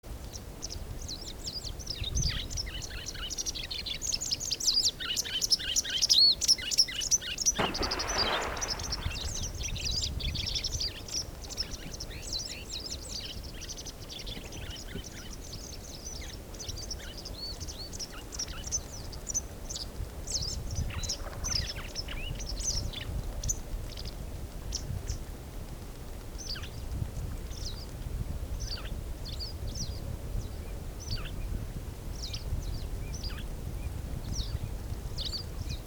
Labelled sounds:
White Wagtail (Motacilla alba)
- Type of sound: song
- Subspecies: alba
- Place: Mariinsko-Posadskiy rayon, Chuvashia, Russian Federation
- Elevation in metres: 50
- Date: 2017-05-23 19:00